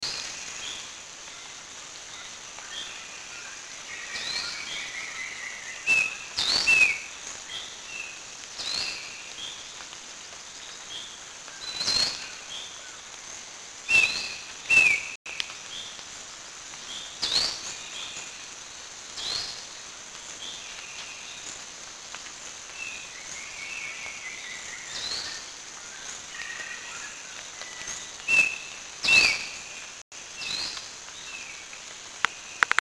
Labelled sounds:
Chestnut-backed Antbird (Poliocrania exsul)
- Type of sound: song
- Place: Pipeline Road, Colon, Panama
- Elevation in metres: 50
- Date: 2012-05-05